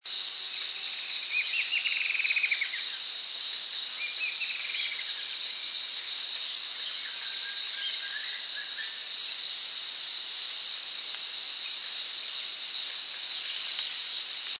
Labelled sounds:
Buff-throated Purpletuft (Iodopleura pipra)
- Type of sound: song
- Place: Macarani, Reserva do Passarinho, state of Bahia, Brazil
- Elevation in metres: 700
- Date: 2010-06-21